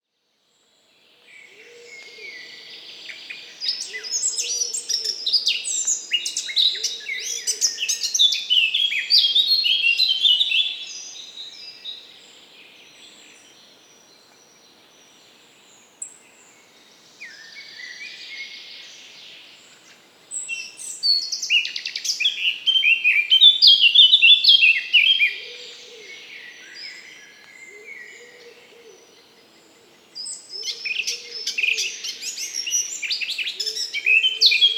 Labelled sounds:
Eurasian Blackcap (Sylvia atricapilla)
- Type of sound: song
- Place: Tychy, Mikołów County, śląskie, Poland
- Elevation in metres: 300
- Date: 2021-06-12 08:05
- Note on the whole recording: Deciduous forest, ME 66, Tascam DR-100 MK III